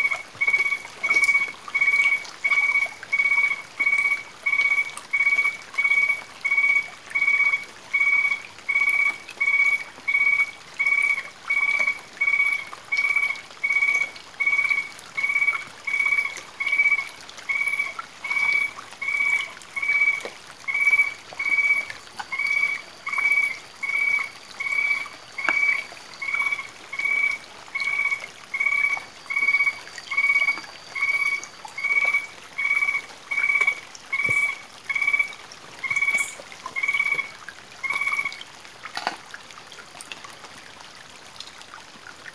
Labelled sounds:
Tatama Tapaculo (Scytalopus alvarezlopezi)
- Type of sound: song